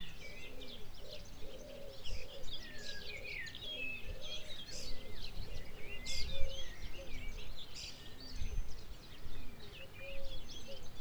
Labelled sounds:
Common Wood Pigeon (Columba palumbus)
- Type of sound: song
- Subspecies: azorica
- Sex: male
- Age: adult
- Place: Paul da Pedreira do Cabo Da Praia, Praia da Vitória, Azores, Portugal
- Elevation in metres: 0
- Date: 2023-06-20 11:24